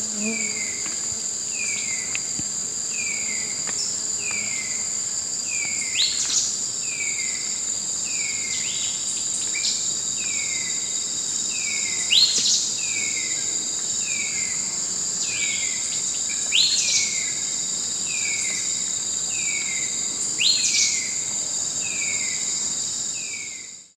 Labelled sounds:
Orange-bellied Euphonia (Euphonia xanthogaster)
- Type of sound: call
- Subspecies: brevirostris
- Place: Pastaza: Churunalpi, 5 km N Canelos, Ecuador
- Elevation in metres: 600
- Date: 1996-09-13